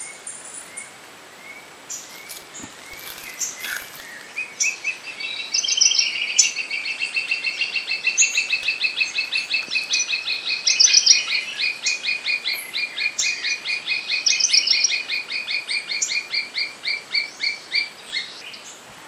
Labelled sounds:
Planalto Woodcreeper (Dendrocolaptes platyrostris)
- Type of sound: song